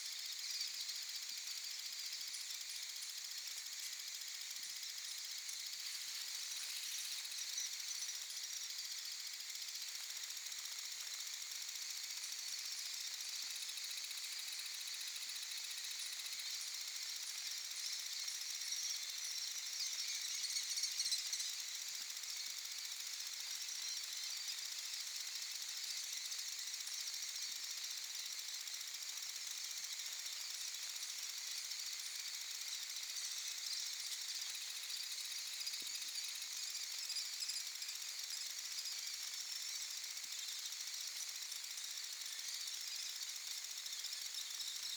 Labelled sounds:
Amur Falcon (Falco amurensis)
- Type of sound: call